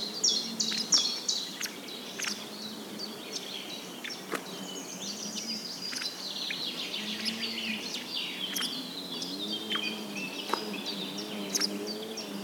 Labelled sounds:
White Wagtail (Motacilla alba)